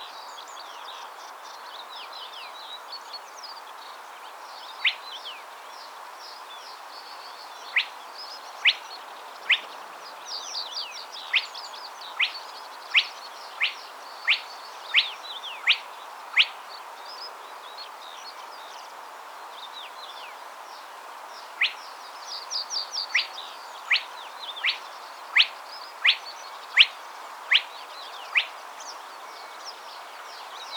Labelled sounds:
Spotted Crake (Porzana porzana)
- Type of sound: song